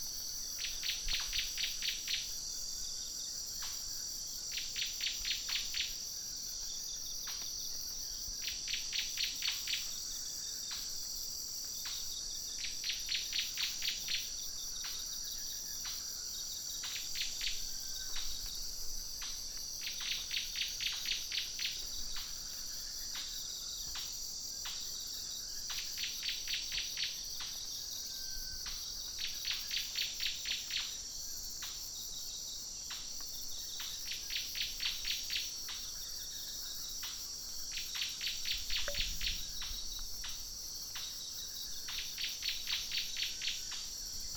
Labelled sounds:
Grey-backed Camaroptera (Camaroptera brevicaudata)
- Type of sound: song
- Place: Mainaro, Kibale National Park, Kamwenge, Western Region, Uganda
- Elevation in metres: 1200
- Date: 2013-03-18 09:00